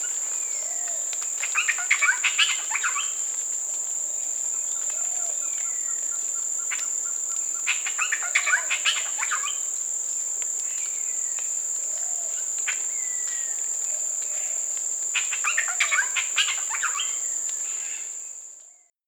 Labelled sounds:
Velvet-fronted Grackle (Lampropsar tanagrinus)
- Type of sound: call, song
- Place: Reserva Natural Palmarí, Rio Javarí, AM, Brazil
- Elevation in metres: 80
- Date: 2020-10-16 07:30
- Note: Same group as XC595868